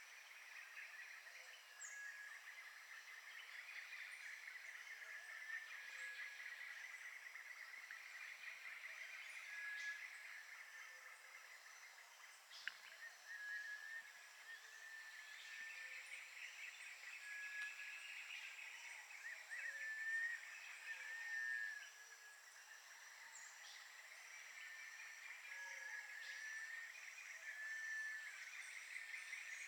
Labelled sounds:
Western Striolated Puffbird (Nystalus obamai)
- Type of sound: call